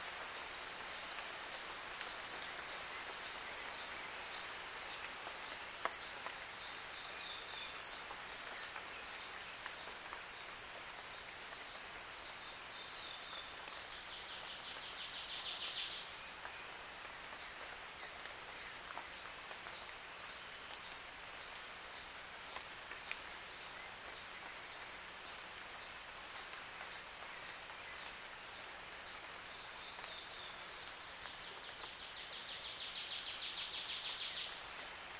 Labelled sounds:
Long-billed Hermit (Phaethornis longirostris)